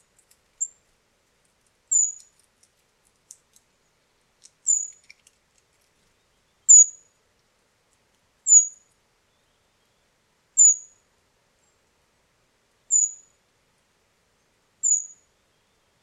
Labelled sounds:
Eurasian Treecreeper (Certhia familiaris)
- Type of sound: call